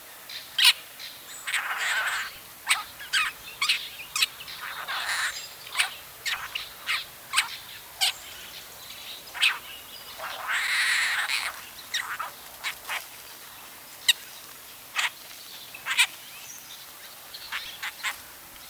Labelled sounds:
Tricolored Blackbird (Agelaius tricolor)
- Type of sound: song